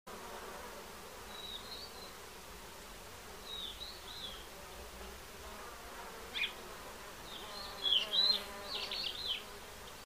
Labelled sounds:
Crested Lark (Galerida cristata)
- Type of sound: flight call
- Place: la lantejuela, sevilla, andalucía, Spain
- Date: 2016-04-07